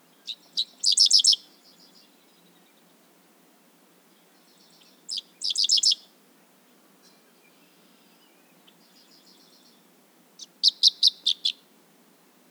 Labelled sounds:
Dickcissel (Spiza americana)
- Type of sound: song